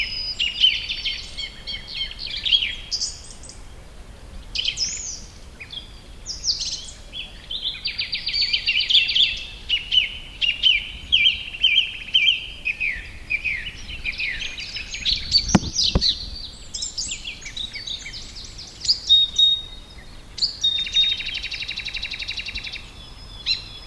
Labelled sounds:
Song Thrush (Turdus philomelos)
- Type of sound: song
- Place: Biscarrosse, Landes, Aquitaine, France
- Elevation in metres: 20
- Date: 2015-04-17 10:30
- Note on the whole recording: Bird perched in tall tree above a canal between two lakes. Upright stance while singing loudly. There are several thrushes along the canal, and there are probably at least two birds on this recording. This one has always a very complex song, with different phrases compared to the other thrushes of this area. A real pleasure to hear this song every day!